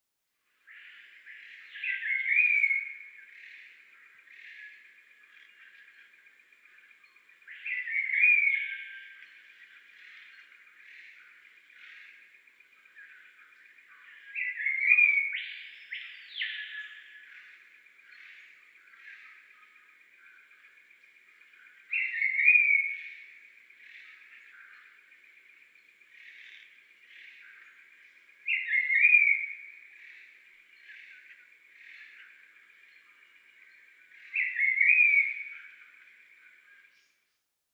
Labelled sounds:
Slate-colored Grosbeak (Saltator grossus)